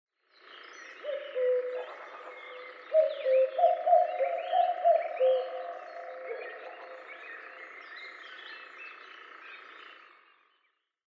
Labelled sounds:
Common Cuckoo (Cuculus canorus)
- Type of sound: call, aggression
- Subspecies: canorus
- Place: Gmina Stary Brus (near Kołacze), włodawski, lubelskie, Poland
- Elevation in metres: 160
- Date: 2020-06-07 06:40